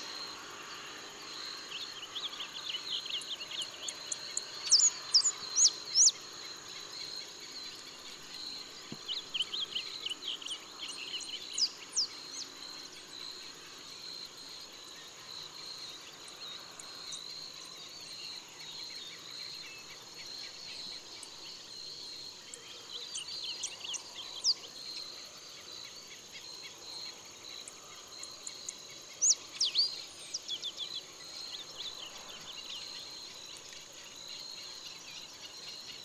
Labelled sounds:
Rusty-crowned Ground Sparrow (Melozone kieneri)
- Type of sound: song